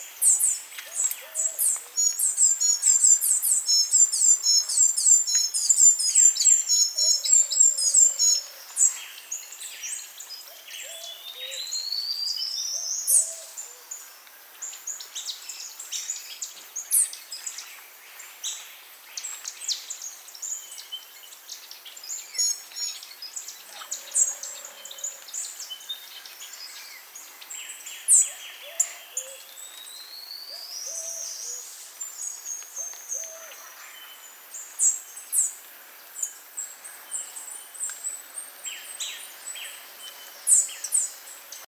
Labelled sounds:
Straw-backed Tanager (Stilpnia argyrofenges)